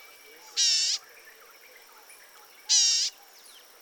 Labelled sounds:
White-lored Gnatcatcher (Polioptila albiloris)
- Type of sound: call
- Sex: female
- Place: Puente San José, San Pedro Mixtepec, Oaxaca, Mexico
- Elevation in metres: 60
- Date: 2022-08-09 12:54